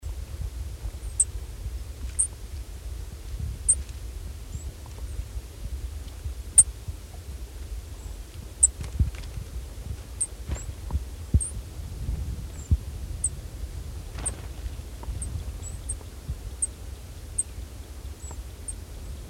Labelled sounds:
Pale-naped Brushfinch (Atlapetes pallidinucha)
- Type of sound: call
- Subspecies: papallactae
- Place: Zamora-Chinchipe: Reserva Tapichalaca páramo, Ecuador
- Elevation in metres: 3070
- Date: 2004-01-31 16:00
- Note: Shrubbery above treeline